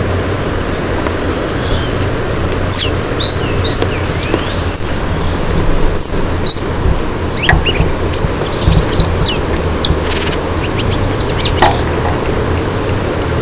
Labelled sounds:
Scaly-breasted Hummingbird (Phaeochroa cuvierii)
- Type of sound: song